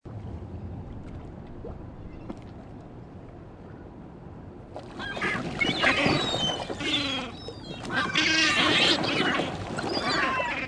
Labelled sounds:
Caspian Gull (Larus cachinnans)
- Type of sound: Call
- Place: Rødvig havn, Denmark
- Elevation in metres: 0
- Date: 2009-10-25
- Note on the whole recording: L.c.cachinnas: Caspian Gull. the deeper nasal calls are caspian gulls